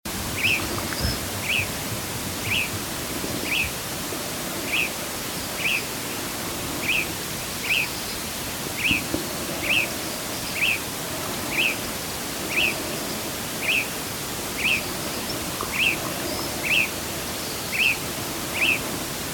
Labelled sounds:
Chilean Elaenia (Elaenia chilensis)
- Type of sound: dawnsong
- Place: Salta: El Churcal, Tin Tin, PN Cardones, Argentina
- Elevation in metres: 2855
- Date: 2019-11-18 05:54